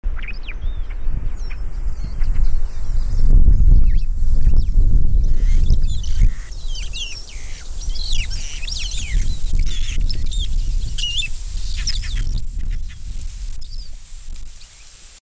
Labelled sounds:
Yellow-rumped Marshbird (Pseudoleistes guirahuro)
- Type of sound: call
- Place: Estancia Kanguery, PN San Rafael, Paraguay
- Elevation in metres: 300
- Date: 2007-03-19
- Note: wind noise